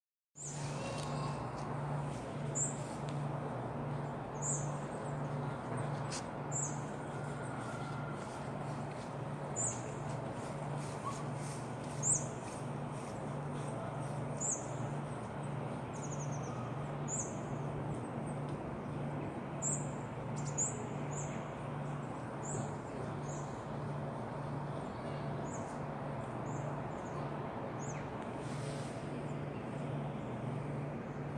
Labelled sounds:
Hawfinch (Coccothraustes coccothraustes)
- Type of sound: call
- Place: Observatorielunden (near Stockholm), Stockholm Municipality, Stockholms län, Sweden
- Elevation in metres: 40
- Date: 2019-10-22 09:30